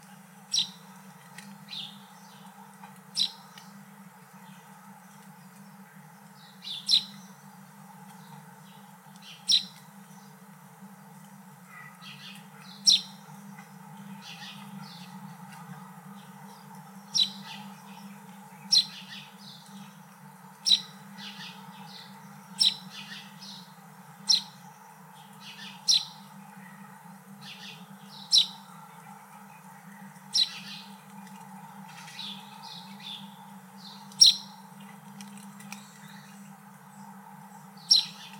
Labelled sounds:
House Sparrow (Passer domesticus)
- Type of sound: call
- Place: Bobingen / Schwettinger -in Bayern, Germany
- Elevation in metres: 516
- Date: 2021-07-27